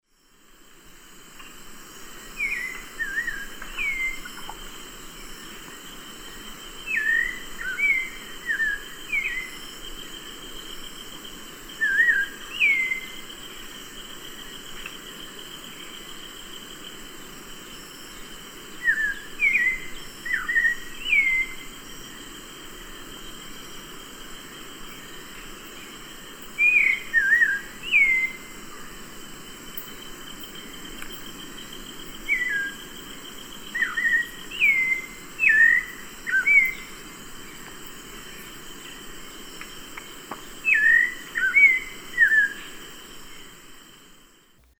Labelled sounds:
Ecuadorian Thrush (Turdus maculirostris)
- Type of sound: song
- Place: Manabí: Río Ayampe, Ecuador
- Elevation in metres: 50
- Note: Moore et al. 2013: Bird Sounds of Ecuador DVD At predawn (song starts softly and slowly and speeds up as other birds begin to sing)